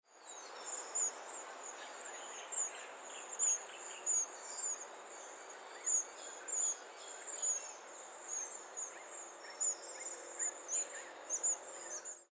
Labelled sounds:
Red-browed Finch (Neochmia temporalis)
- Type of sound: call
- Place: Mount Molloy, Queensland, Australia
- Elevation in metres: 400
- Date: 2015-08-18 07:30
- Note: Flock of birds in tree canopy